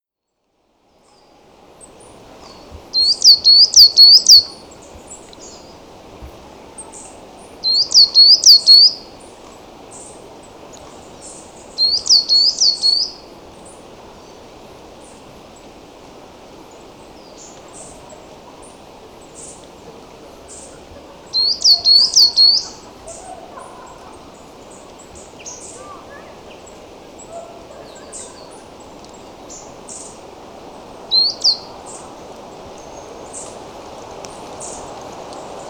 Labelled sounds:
Coal Tit (Periparus ater)
- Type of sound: song
- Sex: male
- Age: adult
- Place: Sila National Park (near Longobucco), Provincia di Cosenza, Calabria, Italy
- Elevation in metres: 1300
- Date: 2021-08-11 17:25